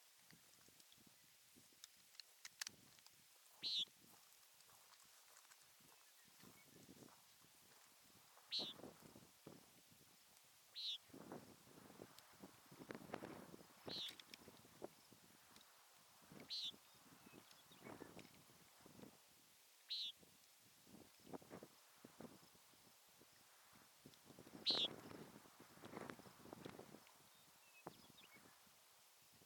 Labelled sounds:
Common Nighthawk (Chordeiles minor)
- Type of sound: flight song